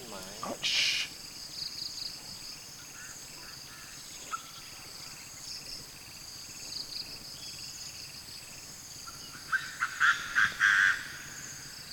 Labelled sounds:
Chinese Francolin (Francolinus pintadeanus)
- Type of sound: call